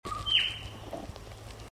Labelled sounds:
Rufous Shrikethrush (Colluricincla rufogaster)
- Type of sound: call
- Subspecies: griseata
- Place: Kuranda, Queensland, Australia
- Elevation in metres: 360
- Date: 2013-10-03 08:00
- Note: One contact call, I was trying for a series of vocalizations but only got one. Local race presumably griseata, they are quite greyish on the head and mantle